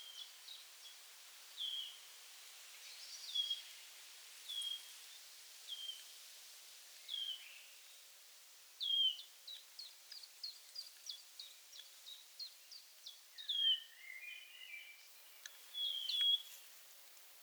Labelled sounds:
Wood Warbler (Phylloscopus sibilatrix)